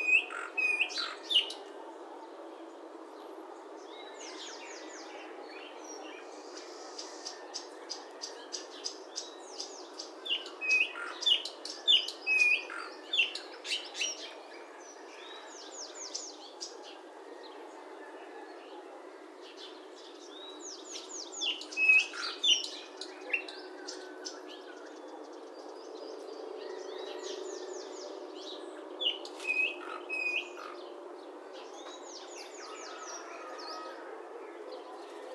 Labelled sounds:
Blue Mockingbird (Melanotis caerulescens)
- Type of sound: song